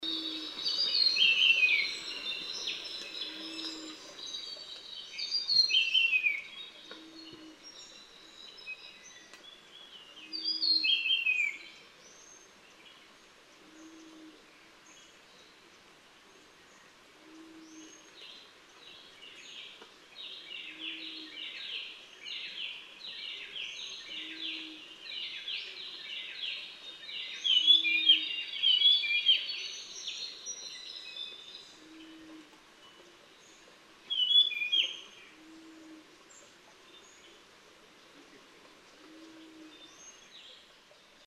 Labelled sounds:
White-breasted Wood Wren (Henicorhina leucosticta)
- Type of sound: song
- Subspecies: prostheleuca
- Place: Canada Honda, near El Triunfo, Chiapas, Mexico
- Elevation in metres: 1400
- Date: 2015-03-27 06:44